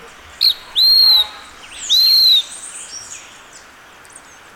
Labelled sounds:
Stolid Flycatcher (Myiarchus stolidus)
- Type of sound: call
- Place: Santo Domingo Botanical Gardens, Santo Domingo, Dominican Republic
- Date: 2012-03-17